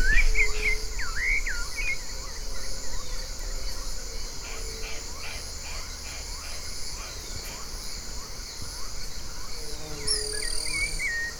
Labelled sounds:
Straneck's Tyrannulet (Serpophaga griseicapilla)
- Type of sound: song